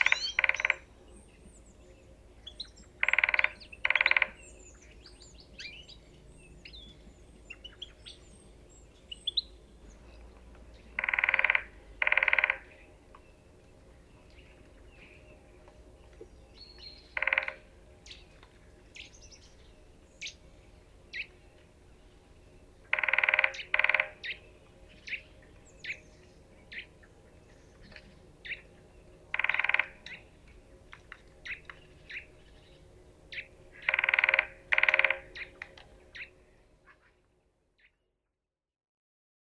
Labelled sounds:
Lesser Spotted Woodpecker (Dryobates minor)
- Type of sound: drumming